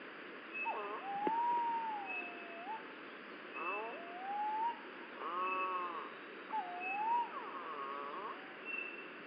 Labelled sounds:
Flores Green Pigeon (Treron floris)
- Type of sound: song
- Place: Alor Selatan, Kabupaten Alor, Nusa Tenggara Timur, Indonesia
- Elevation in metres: 1100
- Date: 2017-06-17 07:00